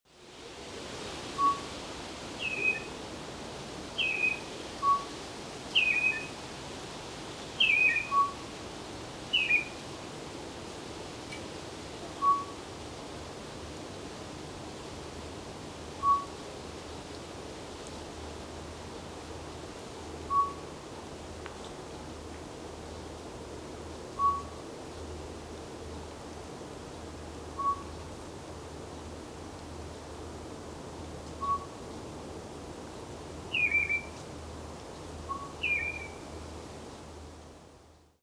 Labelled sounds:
Common Redshank (Tringa totanus)
- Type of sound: flight call
- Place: tuin Guus, Laplacestraat Amsterdam, Netherlands
- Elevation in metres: 0
- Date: 2019-07-08 00:50
- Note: Recorded in an urban garden in Amsterdam-Watergraafsmeer (east part of the city), surrounded by houses of 10 meters high. The garden itself is at 5 meter below sea level